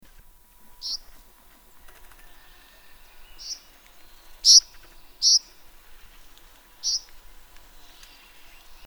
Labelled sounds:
Pale-footed Swallow (Orochelidon flavipes)
- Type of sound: call
- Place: Bosque Shollet, Villa Rica-Oxapampa Road, Pasco, Peru
- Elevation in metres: 2200
- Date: 2011-09-29 14:00
- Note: natural vocalization; calls from one of a group of 15 or so birds near a nesting colony